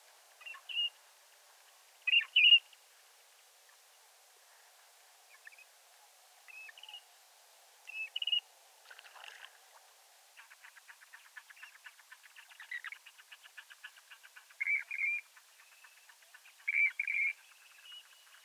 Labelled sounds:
Western Grebe (Aechmophorus occidentalis)
- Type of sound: call
- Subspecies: occidentalis
- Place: Elephant Butte Lake, Sierra County, New Mexico, United States
- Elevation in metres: 1300
- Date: 2022-11-21 09:05